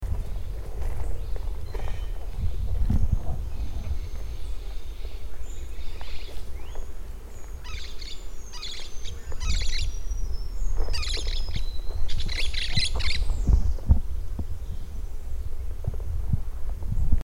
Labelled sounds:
Pileated Parrot (Pionopsitta pileata)
- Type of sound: call, song
- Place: Forestal Belga (Cruce Caballero), San Pedro, Misiones, Argentina
- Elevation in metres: 420
- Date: 2019-10-11 10:00
- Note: BLL516-36 "AVES ARGENTINAS/AOP Inventario Fauna"